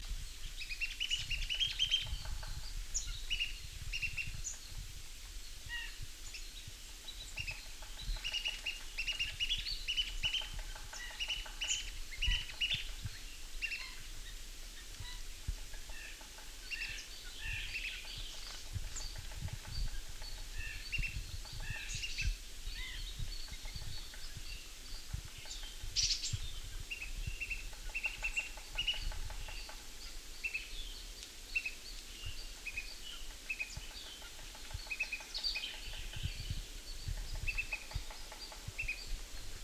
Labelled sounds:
Pygmy Nuthatch (Sitta pygmaea)
- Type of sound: call
- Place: Mount Laguna, CA, United States
- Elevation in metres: 1400
- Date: 2007-02-21 09:20
- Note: ID certainty 100%. (Archiv. tape 501 side A track 100 seq. A)